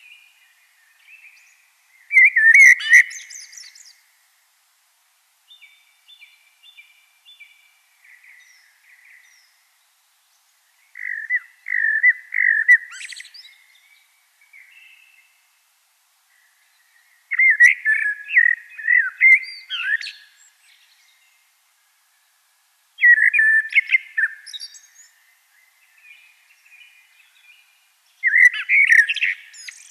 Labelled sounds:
Common Blackbird (Turdus merula)
- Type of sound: song